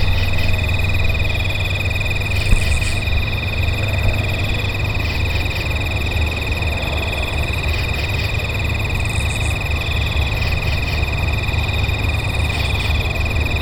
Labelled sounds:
Four-spotted tree cricket (Oecanthus quadripunctatus)
- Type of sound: calling song
- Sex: male
- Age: adult
- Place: Croton Point Park, Croton-on-Hudson, Westchester County, New York, United States
- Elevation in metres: 30
- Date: 2023-09-22 20:05
- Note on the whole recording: Very low and slow due to cold temperature. I notice some variation in pitch (less in pulse rate) between several individuals at this location